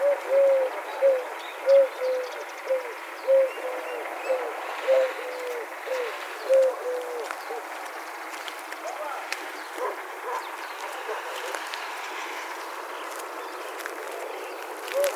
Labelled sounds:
Eurasian Collared Dove (Streptopelia decaocto)
- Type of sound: song